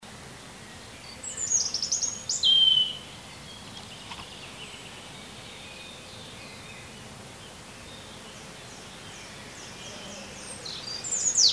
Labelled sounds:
European Robin (Erithacus rubecula)
- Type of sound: song
- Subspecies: rubecula
- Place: Hallands Väderö, Sweden
- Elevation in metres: 5
- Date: 2018-05-19 06:13